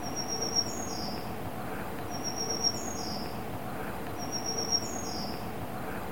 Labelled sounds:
Townsend's Warbler (Setophaga townsendi)
- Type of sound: call, song
- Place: Banff National Park, Division No. 15, Alberta, Canada
- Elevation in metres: 1900
- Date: 2017-05-20 11:30
- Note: Bird was not seen and recording was amplified and edited to repeat 3 times using Audacity. The actual sound was relatively faint and I had to be very quiet in a mixed coniferous forest near river. Bird sound was not closely repeated. Maybe every 15 seconds or so